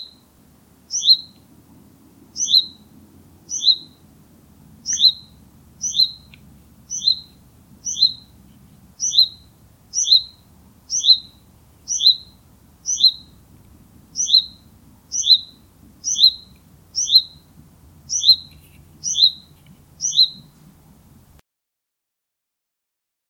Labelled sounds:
Hutton's Vireo (Vireo huttoni)
- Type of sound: song